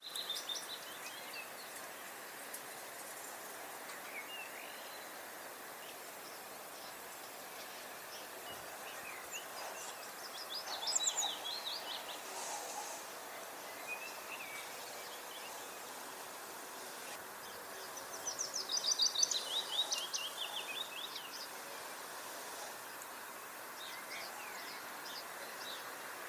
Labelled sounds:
Willow Warbler (Phylloscopus trochilus)
- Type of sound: song
- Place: Brederolaan, Eindhoven, Noord-Brabant, Netherlands
- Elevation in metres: 20
- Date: 2019-05-19 08:09